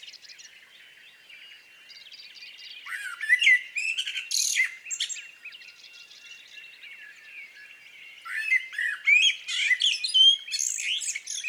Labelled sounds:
Common Blackbird (Turdus merula)
- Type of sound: song